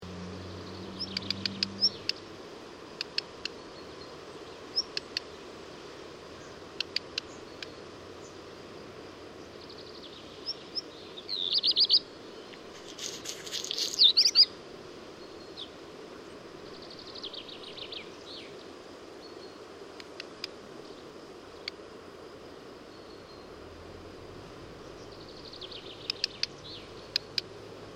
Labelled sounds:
Black Redstart (Phoenicurus ochruros)
- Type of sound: call
- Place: Bialowieza, Poland
- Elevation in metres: 170
- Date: 2012-05-21 00:00